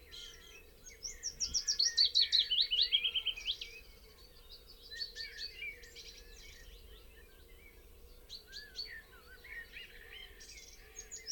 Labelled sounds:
Willow Warbler (Phylloscopus trochilus)
- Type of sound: song